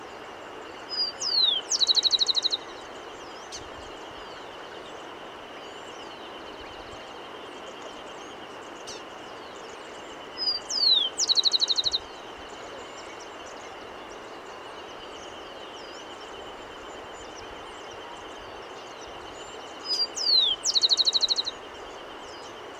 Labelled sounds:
Rufous-collared Sparrow (Zonotrichia capensis)
- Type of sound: song
- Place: San Sebastian de Palmitas, La Montaña, Colombia
- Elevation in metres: 2400
- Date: 2017-03-21 06:00